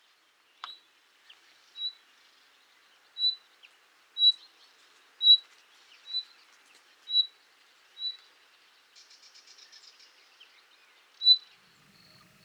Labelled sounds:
Common Nightingale (Luscinia megarhynchos)
- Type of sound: call
- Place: Rogliano, Haute-Corse, Corse, France
- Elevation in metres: 0
- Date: 2023-05-04 09:00